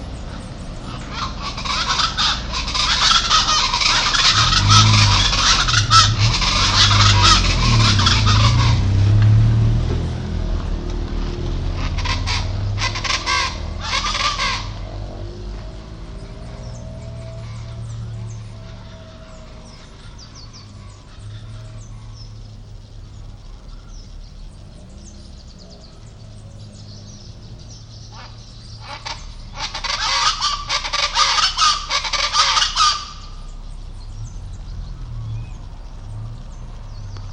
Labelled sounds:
Rufous-vented Chachalaca (Ortalis ruficauda)
- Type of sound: song